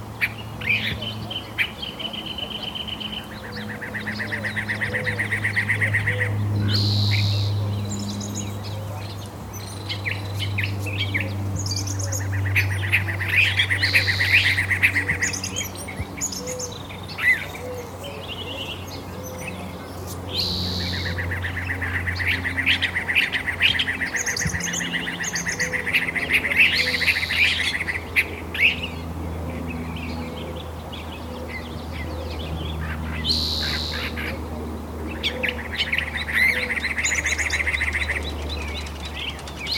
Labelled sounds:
Cactus Wren (Campylorhynchus brunneicapillus)
- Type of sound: song